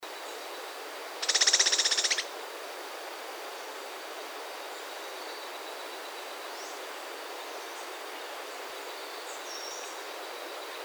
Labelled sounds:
Ochre-rumped Antbird (Drymophila ochropyga)
- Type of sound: call
- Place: Boa Nova, Bahia, Brazil
- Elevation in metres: 650
- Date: 1993-03-15